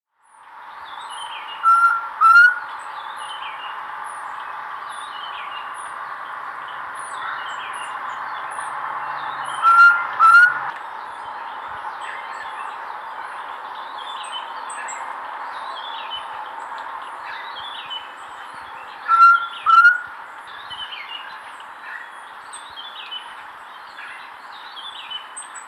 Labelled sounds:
White-throated Antpitta (Grallaria albigula)
- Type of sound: song
- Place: Chapare road, Cochabamba, Bolivia
- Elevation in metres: 1000
- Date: 1994-12-28 09:45
- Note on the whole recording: ID certainty 100%. (Archiv. tape 26 side B track 50 seq. A)